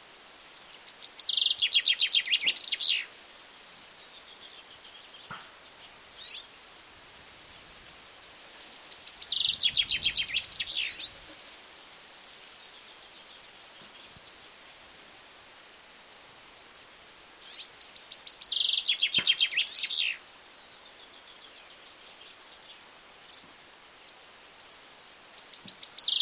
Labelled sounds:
European Serin (Serinus serinus)
- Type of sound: call